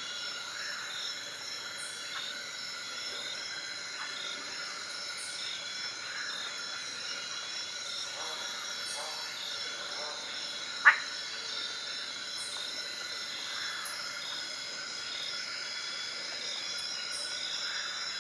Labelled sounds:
Tawny-bellied Screech Owl (Megascops watsonii)
- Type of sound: song